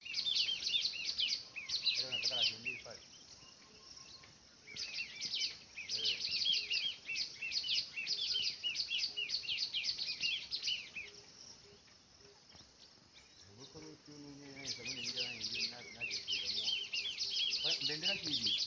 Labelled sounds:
White-chinned Prinia (Schistolais leucopogon)
- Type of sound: song
- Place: Minziro Forest Reserve, Missenyi, Kagera Region, Tanzania
- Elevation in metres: 1300
- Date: 2023-03-19 15:34